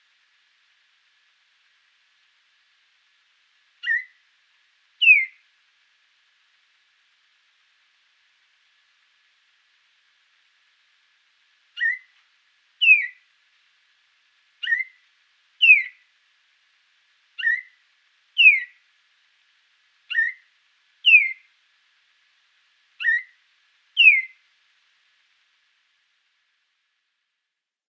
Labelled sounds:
Red-crested Cardinal (Paroaria coronata)
- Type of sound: song